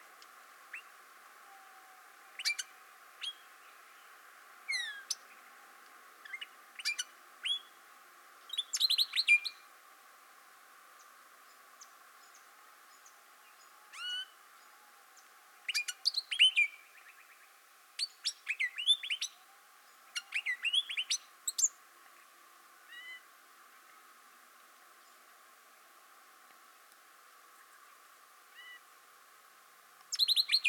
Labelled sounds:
Arabian Golden-winged Grosbeak (Rhynchostruthus percivali)
- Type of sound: song